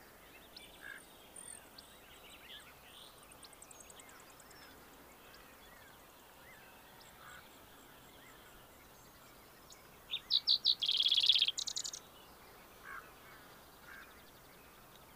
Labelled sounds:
Green-tailed Towhee (Pipilo chlorurus)
- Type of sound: song